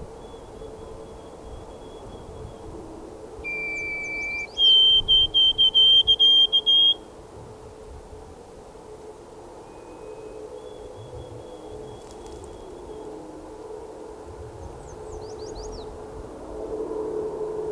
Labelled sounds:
White-throated Sparrow (Zonotrichia albicollis)
- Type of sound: song